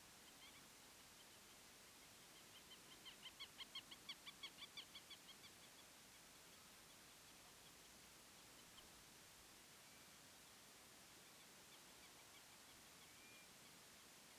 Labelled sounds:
Black-tailed Godwit (Limosa limosa)